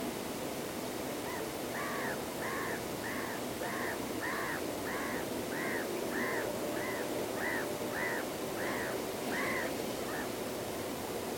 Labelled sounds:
Black-headed Gull (Chroicocephalus ridibundus)
- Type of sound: call, flight call, nocturnal flight call
- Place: Great Britain (near Meppershall), Central Bedfordshire, England, United Kingdom
- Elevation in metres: 70
- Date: 2019-10-17 02:31
- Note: Recorder runs all night - no modification to recording